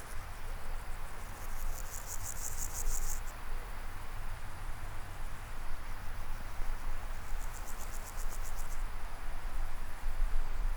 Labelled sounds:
Pseudochorthippus montanus
- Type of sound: calling song